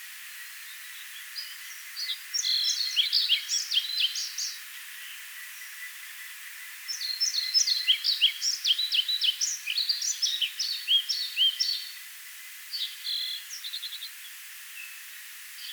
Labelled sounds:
European Pied Flycatcher (Ficedula hypoleuca)
- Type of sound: call, song
- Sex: male
- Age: adult
- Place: Straumsbukta SNI, Norway
- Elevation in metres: 10
- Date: 2021-05-17 12:00
- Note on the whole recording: Telinga mixpre3 II